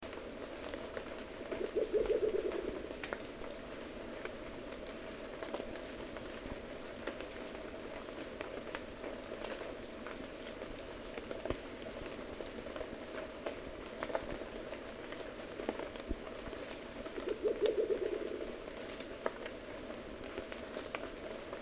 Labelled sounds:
Band-bellied Owl (Pulsatrix melanota)
- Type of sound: song
- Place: Upper Chocolatillo River, Bahuaja Sonene National Park, Puno., Peru
- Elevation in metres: 750
- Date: 2013-06-15 20:00